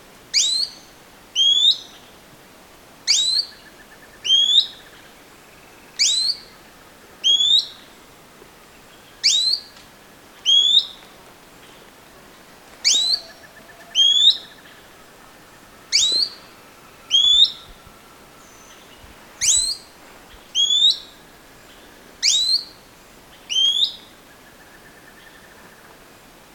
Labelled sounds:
Ochre-cheeked Spinetail (Synallaxis scutata)
- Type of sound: song